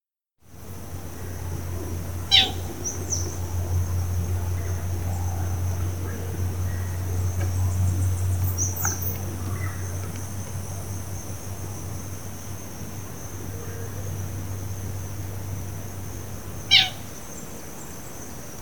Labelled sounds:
Kinglet Manakin (Machaeropterus regulus)
- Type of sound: call
- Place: União Biological Reserve, Casimiro de Abreu / Rio das Ostras, Rio de Janeiro, Brazil
- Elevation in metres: 50
- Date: 2019-09-18 14:30
- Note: Casal